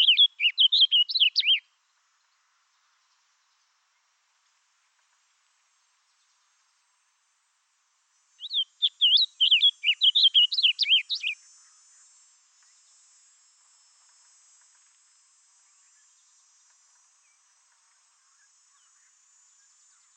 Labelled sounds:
Grey-crowned Yellowthroat (Geothlypis poliocephala)
- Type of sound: song